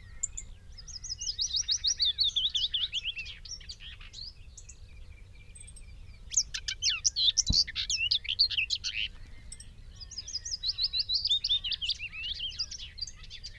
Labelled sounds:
Willow Warbler (Phylloscopus trochilus)
- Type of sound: song